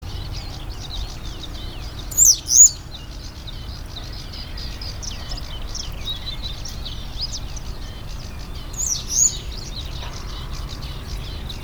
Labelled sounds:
Citrine Wagtail (Motacilla citreola)
- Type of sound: song
- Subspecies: werae
- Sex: male
- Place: Novocheboksarsk, gorod Novocheboksarsk, Chuvash Republic, Russian Federation
- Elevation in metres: 60
- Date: 2014-05-27 09:30
- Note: immature